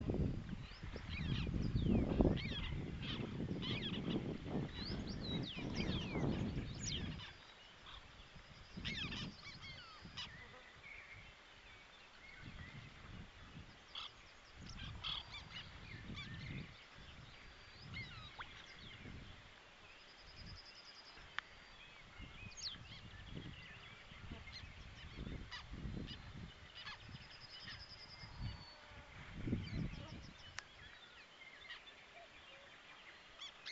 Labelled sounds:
White-winged Tern (Chlidonias leucopterus)
- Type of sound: flight call
- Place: Poretskiy rayon, Chuvashia, Russian Federation
- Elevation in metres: 80
- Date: 2013-06-08 20:00